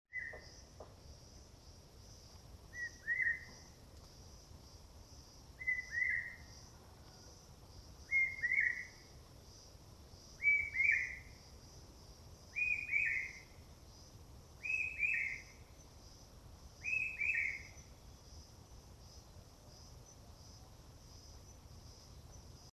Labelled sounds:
Large Hawk-Cuckoo (Hierococcyx sparverioides)
- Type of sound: call
- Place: Kechuperi, West Sikkim, Sikkim, India
- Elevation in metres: 2200
- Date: 2017-06-01 06:09